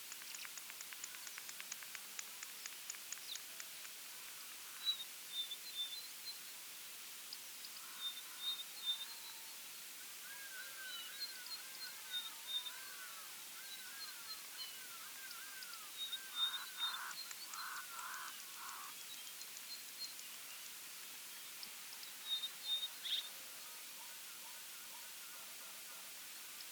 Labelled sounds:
Wing-snapping Cisticola (Cisticola ayresii)
- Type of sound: song